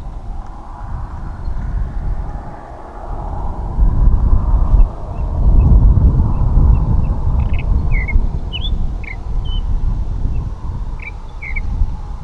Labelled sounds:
Ant-eating Chat (Myrmecocichla formicivora)
- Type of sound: call